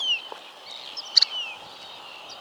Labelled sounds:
Red-necked Phalarope (Phalaropus lobatus)
- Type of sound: call, flight call
- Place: Rif, Iceland
- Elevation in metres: 10
- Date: 2018-07-17 18:00